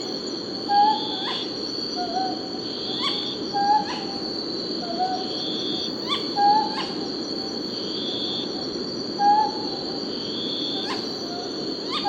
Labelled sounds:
Ryukyu Scops Owl (Otus elegans)
- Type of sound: call, duet
- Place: Orchid Island, Taiwan
- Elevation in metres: 60
- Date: 2020-04-20 20:30